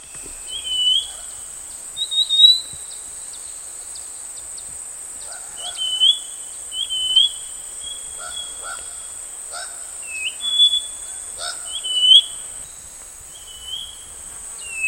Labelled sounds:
Drab Whistler (Pachycephala griseonota)
- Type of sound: song
- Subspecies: cinerascens
- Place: Weda, Central Halmahera, North Maluku, Indonesia
- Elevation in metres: 200
- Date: 2013-09-16 11:00